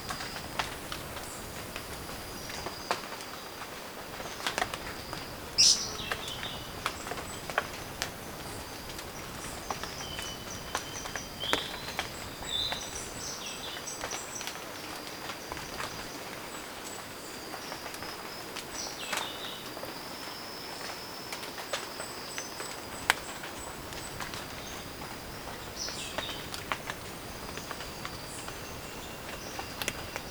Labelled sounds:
White-whiskered Hermit (Phaethornis yaruqui)
- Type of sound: song